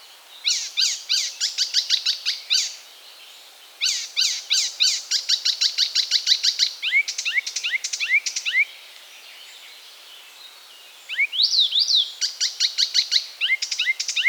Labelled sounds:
Icterine Warbler (Hippolais icterina)